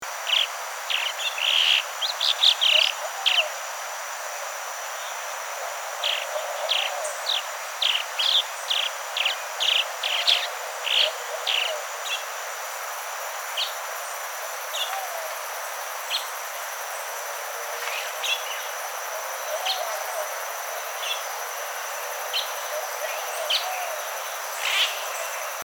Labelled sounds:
Grey-breasted Martin (Progne chalybea)
- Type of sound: song
- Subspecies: chalybea
- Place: Buenaventura Reserve, El Oro, Ecuador
- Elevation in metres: 1000
- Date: 2007-12-30 15:00